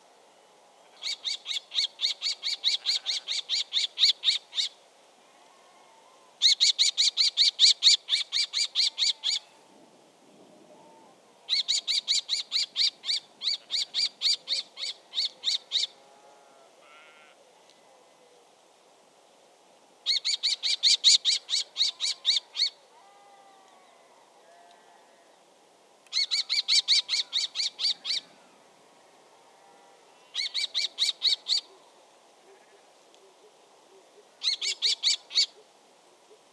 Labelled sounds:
Common Kestrel (Falco tinnunculus)
- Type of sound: begging call
- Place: Ravlunda skjutfält, Skåne, Sweden
- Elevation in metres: 30
- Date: 2018-07-30 06:00